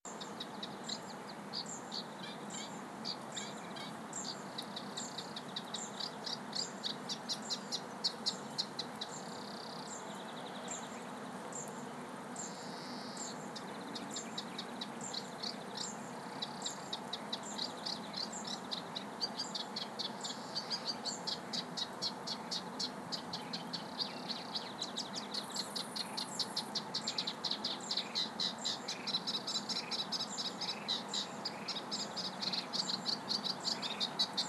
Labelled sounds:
Eurasian Reed Warbler (Acrocephalus scirpaceus)
- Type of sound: song
- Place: Can Fenosa - La Verneda (near Martorelles), Barcelona, Catalunya, Spain
- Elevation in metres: 60
- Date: 2020-06-10 09:00